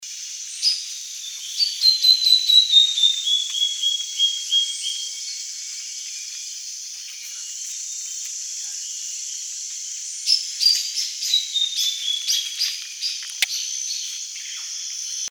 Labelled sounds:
Black-tailed Leaftosser (Sclerurus caudacutus)
- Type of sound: call, song
- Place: Sacha Lodge, Sucumbios, Ecuador
- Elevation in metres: 250
- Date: 2009-02-22 06:25
- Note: Response to playback from one of the two birds (from XC94833), seen, in understory of humid transitional forest